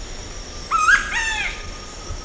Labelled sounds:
Scaly-breasted Woodpecker (Celeus grammicus)
- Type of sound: call
- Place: Noel Kempff Mercado National Park, Flor de Oro, Bolivia
- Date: 2002-12-06 06:20
- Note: Perch height 20 m. Distance to mike: 30 m. single call. Habitat: Evergreen lowland forest, Terra firme forest. Ref: NKM13A505